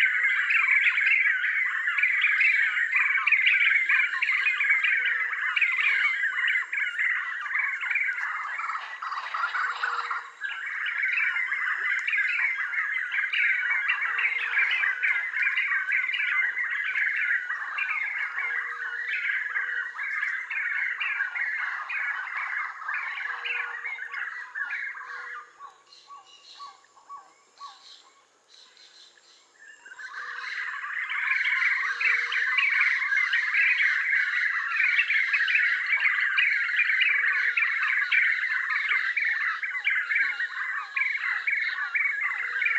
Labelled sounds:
Black-fronted Nunbird (Monasa nigrifrons)